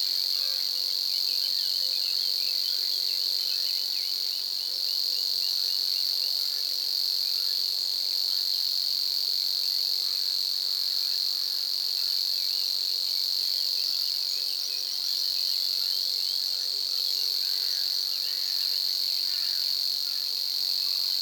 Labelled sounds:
Savi's Warbler (Locustella luscinioides)